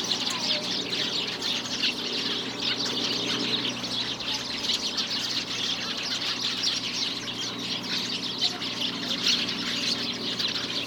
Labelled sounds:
Eurasian Tree Sparrow (Passer montanus)